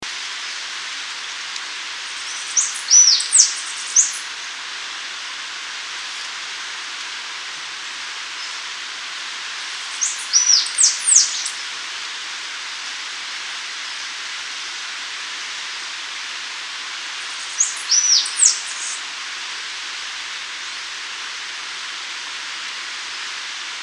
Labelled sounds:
Bananaquit (Coereba flaveola)
- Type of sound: song
- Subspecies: minima
- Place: Grounds of Kumalu Lodge, upper Suriname, Sipaliwini, Suriname
- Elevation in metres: 90
- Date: 2019-08-02 16:30
- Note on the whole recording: Background river noise